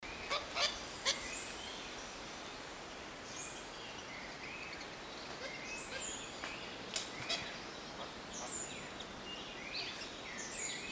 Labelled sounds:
Island Bronze-naped Pigeon (Columba malherbii)
- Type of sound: call
- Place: Mionga, Sao Tome
- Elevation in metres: 130
- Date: 2016-08-07 12:10
- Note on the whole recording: Small (contact ?) calls while feeding in a big fruiting tree. At least 10 birds present